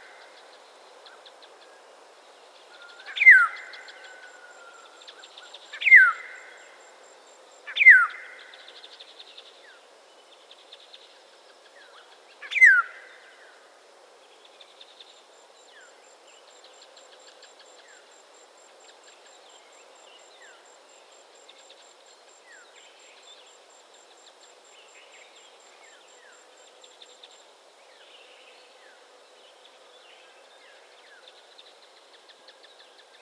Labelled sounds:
Black-headed Oriole (Oriolus larvatus)
- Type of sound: song